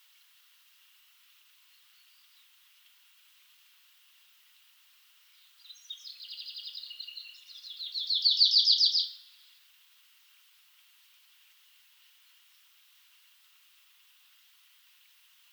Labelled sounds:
Grace's Warbler (Setophaga graciae)
- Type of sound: song